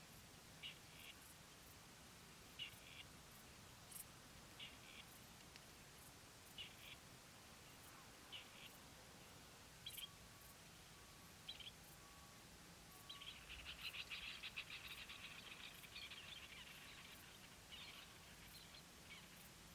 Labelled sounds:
Grey Partridge (Perdix perdix)
- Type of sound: alarm call, song
- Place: Carolles, Manche, Normandie, France
- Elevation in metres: 60
- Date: 2021-09-06 12:00